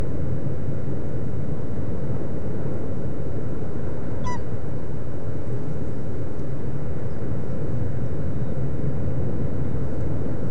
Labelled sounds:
Whooper Swan (Cygnus cygnus)
- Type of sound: call
- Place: Tacumshane, Wexford, County Wexford, Ireland
- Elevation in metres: 0
- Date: 2021-12-22 07:30